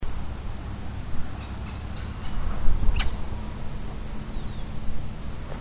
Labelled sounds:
Peregrine Falcon (Falco peregrinus)
- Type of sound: call
- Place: Aeropuerto de la ciudad de La Rioja, prov. La Rioja, Argentina
- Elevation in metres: 200
- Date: 2012-04-25